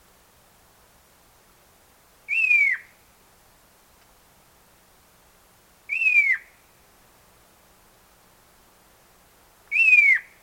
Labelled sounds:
Ocellated Tapaculo (Acropternis orthonyx)